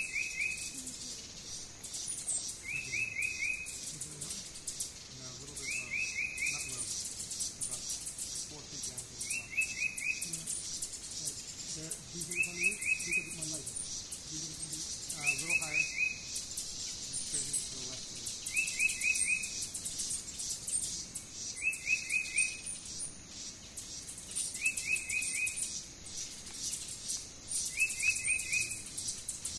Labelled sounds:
Yellow-browed Shrike-Vireo (Vireolanius eximius)
- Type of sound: song